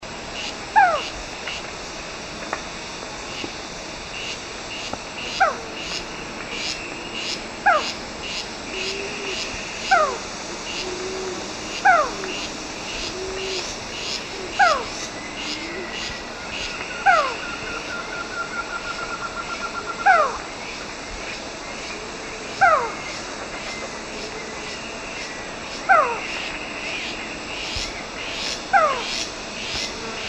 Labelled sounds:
Slaty-tailed Trogon (Trogon massena)
- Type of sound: call
- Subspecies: australis
- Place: Humedal de Yalare, south of San Lorenzo, Esmeraldas, Ecuador
- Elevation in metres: 30
- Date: 2007-04-04 08:34